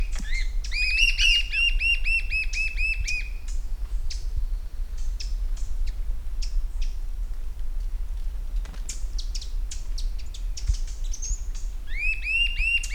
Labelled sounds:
Sibilant Sirystes (Sirystes sibilator)
- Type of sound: song
- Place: Marliéria, Minas Gerais, Brazil
- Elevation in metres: 550
- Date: 2016-07-30 11:00